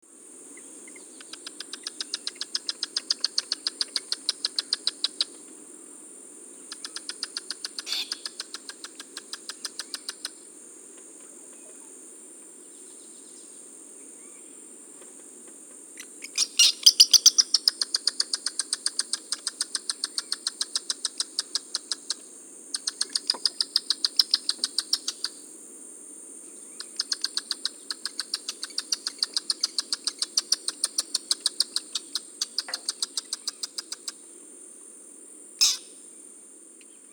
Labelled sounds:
Northern Jacana (Jacana spinosa)
- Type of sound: alarm call
- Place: Colorado, Sarapiqui, Limon, Costa Rica
- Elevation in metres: 20
- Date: 1997-11-24 11:00